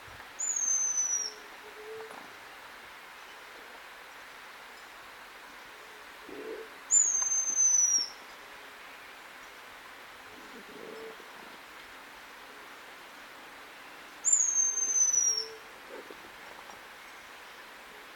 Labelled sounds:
Maroon-belted Chat-Tyrant (Ochthoeca thoracica)